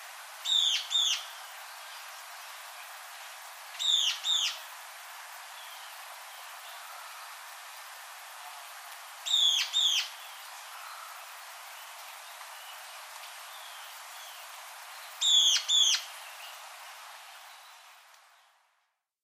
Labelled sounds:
Euler's Flycatcher (Lathrotriccus euleri)
- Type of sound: call
- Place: Hotel Donati, Itatiaia NP, Rio de Janeiro state, Brazil
- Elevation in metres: 1100
- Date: 2016-08-29 09:00